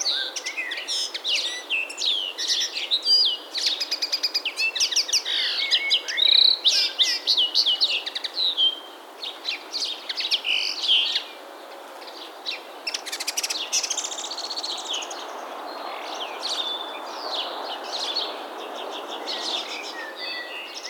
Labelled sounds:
Common Linnet (Linaria cannabina)